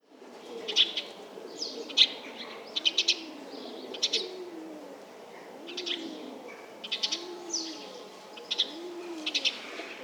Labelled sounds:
House Sparrow (Passer domesticus)
- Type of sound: call
- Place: Cordes-sur-Ciel, Tarn, Occitanie, France
- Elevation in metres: 280
- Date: 2020-03-21 17:40